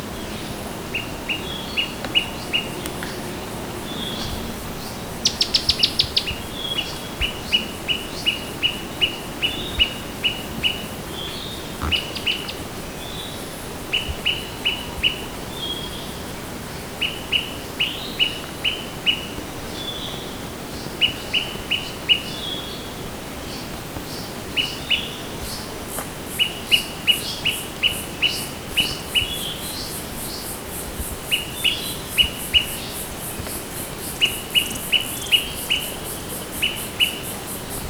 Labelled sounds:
Smoke-colored Pewee (Contopus fumigatus)
- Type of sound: call
- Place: Trocha Mono, Reserva Abra Patricia-Alto Nieva, Amazonas, Peru
- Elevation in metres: 2300
- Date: 2022-11-14 15:30